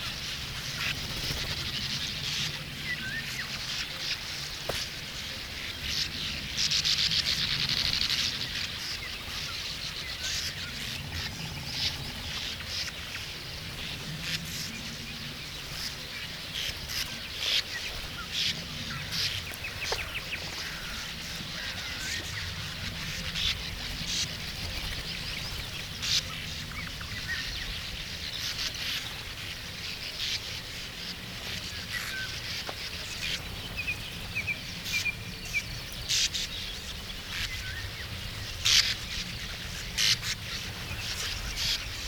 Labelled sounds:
Sand Martin (Riparia riparia)